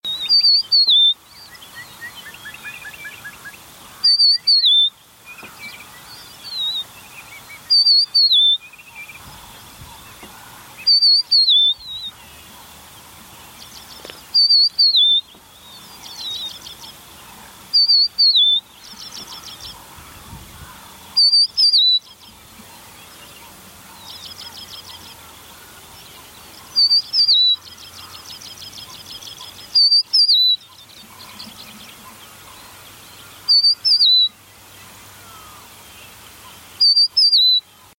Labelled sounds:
Rufous-naped Lark (Mirafra africana)
- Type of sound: call
- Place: Grahamstown, Western District, Eastern Cape, South Africa
- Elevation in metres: 650
- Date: 2015-08-16 10:30
- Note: Bird seen calling from the top of a small bush in early spring